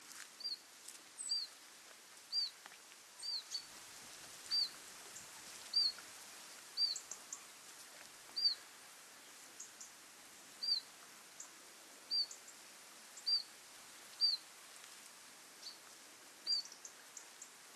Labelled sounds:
Common Chiffchaff (Phylloscopus collybita)
- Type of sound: call
- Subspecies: tristis
- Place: Werkendam, Werkendam, Noord-Brabant, Netherlands
- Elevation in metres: 0
- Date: 2015-11-07 10:30